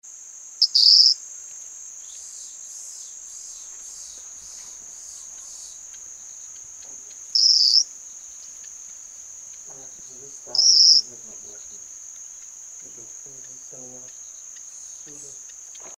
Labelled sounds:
Spotted Bush Warbler (Locustella thoracica)
- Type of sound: song
- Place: Kaziranga National Park (watch tower), Golaghat, Assam, India
- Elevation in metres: 70
- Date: 2012-11-23 16:00
- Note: From the tall grass next to the watch tower. After playback of XC116913. some phishing in the background